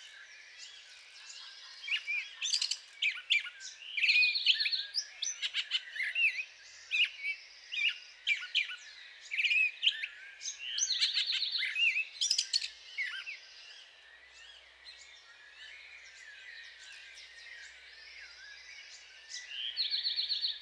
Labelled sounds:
Curve-billed Thrasher (Toxostoma curvirostre)
- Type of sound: song